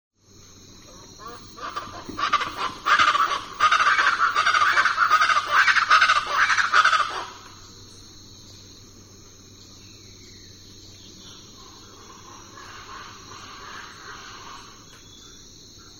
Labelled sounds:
Speckled Chachalaca (Ortalis guttata)
- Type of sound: song
- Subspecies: guttata
- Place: El Para, east of Archidona, Napo, Ecuador
- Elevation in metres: 750
- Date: 2011-01-24 9:20
- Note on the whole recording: Responding to neighboring pair